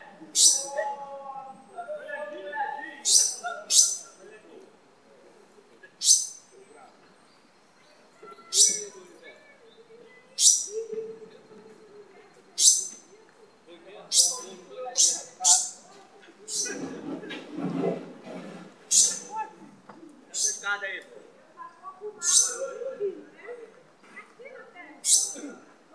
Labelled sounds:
Black-cheeked Gnateater (Conopophaga melanops)
- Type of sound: call
- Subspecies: melanops
- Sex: male
- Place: Rio de Janeiro, Rio de Janeiro, Rio de Janeiro, Brazil
- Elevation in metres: 500
- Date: 2018-07-13 09:00
- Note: Male responding to playback. At 0:16 seconds, another bird (unseen) starts to call from the other side of the road and at the end of the recording the first male flew across towards it